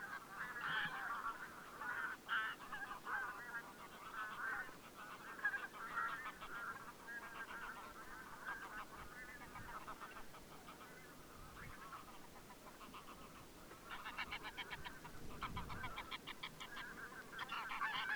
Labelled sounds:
Taiga Bean Goose (Anser fabalis)
- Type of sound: call